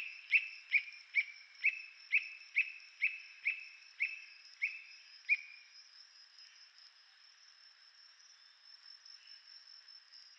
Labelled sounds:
Squirrel Cuckoo (Piaya cayana)
- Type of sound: song